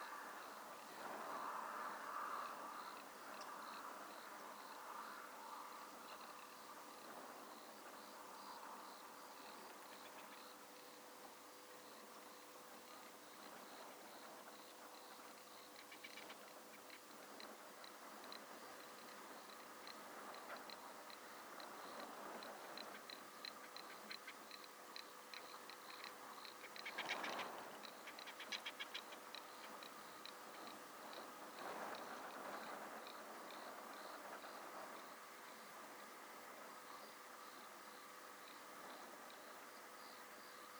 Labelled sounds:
Garganey (Spatula querquedula)
- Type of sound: nocturnal flight call
- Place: Stepnoy, Sozak, South Kazakhstan Province, Kazakhstan
- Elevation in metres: 260
- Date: 2022-05-05 23:34